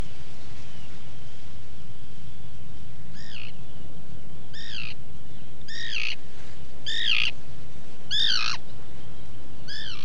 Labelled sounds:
Common Tern (Sterna hirundo)
- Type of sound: nocturnal flight call
- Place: Carne, Wexford, County Wexford, Ireland
- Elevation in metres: 0
- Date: 2022-07-13 02:30